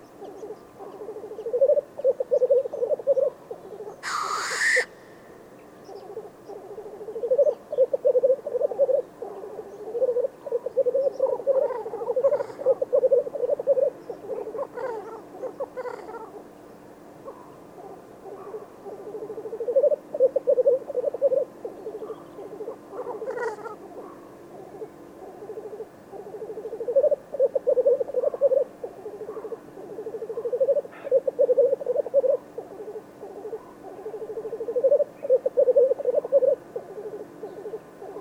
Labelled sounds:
Black Grouse (Lyrurus tetrix)
- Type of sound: song